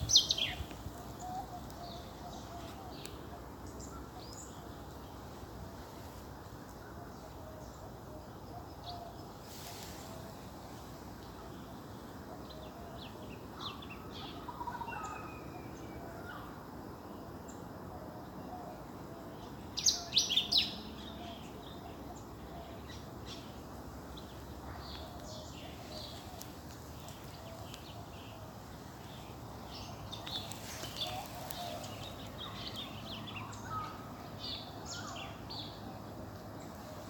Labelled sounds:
Lemon-bellied Flyrobin (Microeca flavigaster)
- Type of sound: song